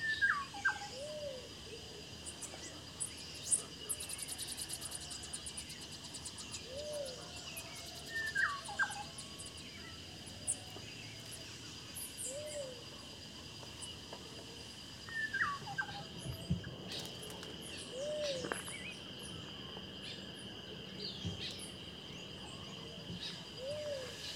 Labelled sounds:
Yellow-tufted Dacnis (Dacnis egregia)